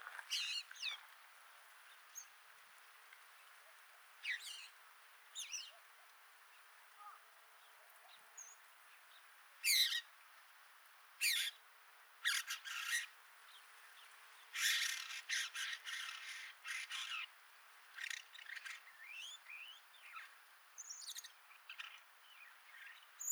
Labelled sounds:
Chestnut-bellied Starling (Lamprotornis pulcher)
- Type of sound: song